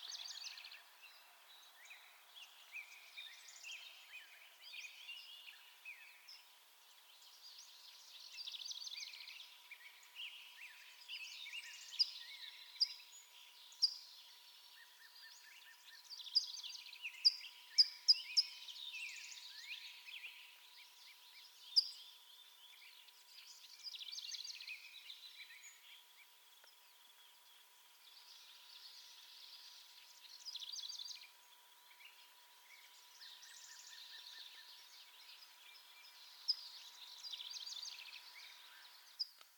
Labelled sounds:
California Towhee (Melozone crissalis)